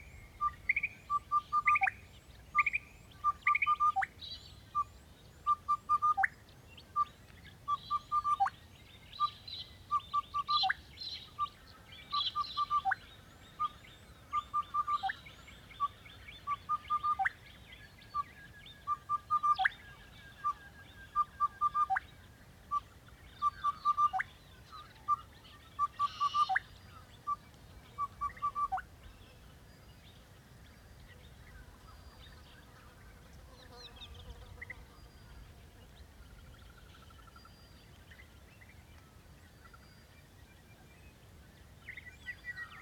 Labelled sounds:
Crested Bellbird (Oreoica gutturalis)
- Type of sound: song